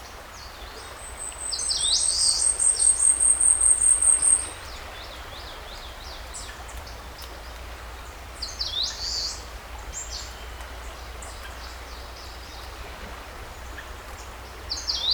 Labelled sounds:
Asian Stubtail (Urosphena squameiceps)
- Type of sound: song